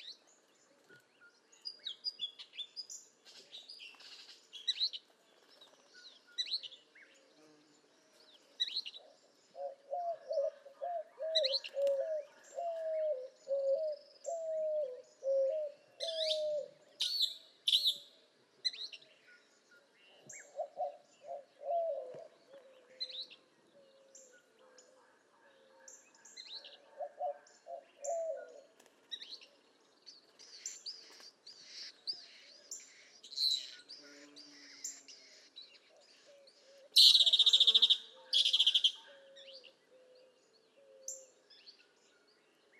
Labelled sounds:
Thick-billed Kingbird (Tyrannus crassirostris)
- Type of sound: call